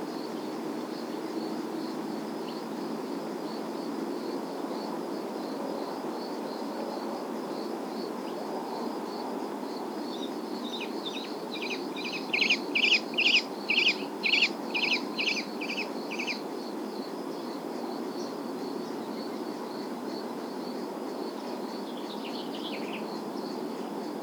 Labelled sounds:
American Kestrel (Falco sparverius)